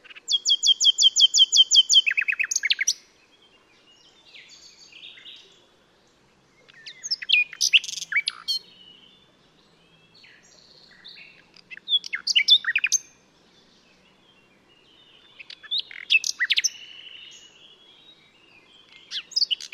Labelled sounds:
Common Nightingale (Luscinia megarhynchos)
- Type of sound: song